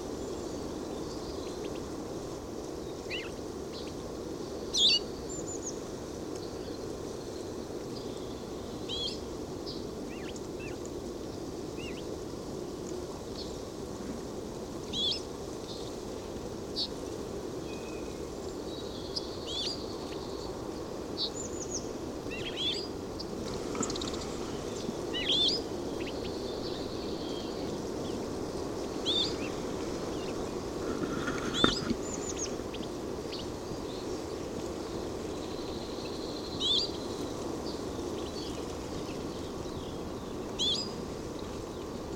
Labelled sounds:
Rock Sparrow (Petronia petronia)
- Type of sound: call